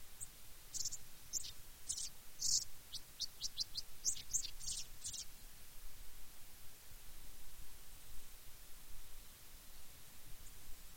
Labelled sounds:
Botteri's Sparrow (Peucaea botterii)